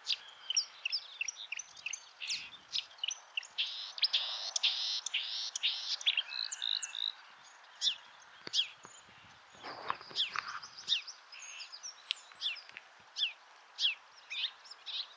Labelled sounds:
Marsh Warbler (Acrocephalus palustris)
- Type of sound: song